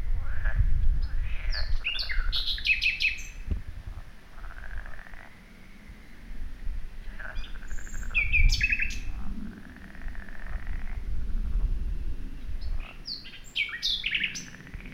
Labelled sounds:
Common Nightingale (Luscinia megarhynchos)
- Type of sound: song